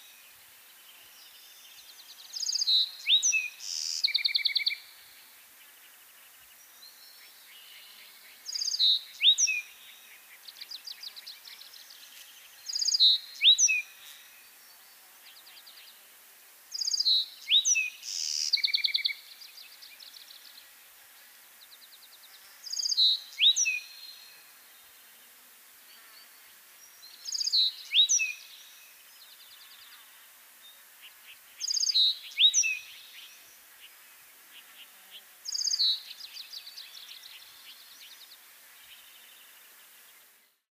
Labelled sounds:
Bewick's Wren (Thryomanes bewickii)
- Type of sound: song